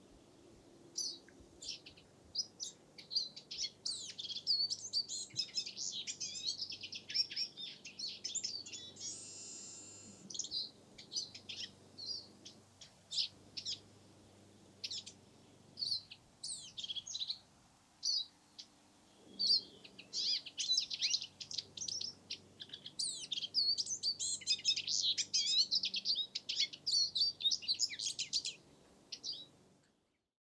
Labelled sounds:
Eurasian Siskin (Spinus spinus)
- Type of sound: song